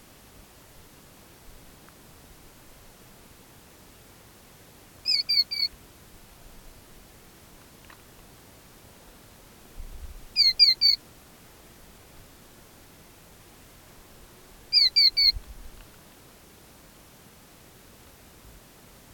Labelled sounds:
Paramillo Tapaculo (Scytalopus canus)
- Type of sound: call?